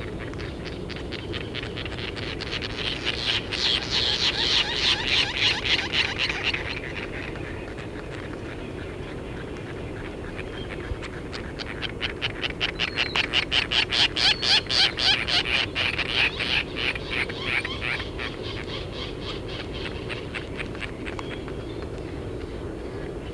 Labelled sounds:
White Tern (Gygis alba)
- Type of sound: call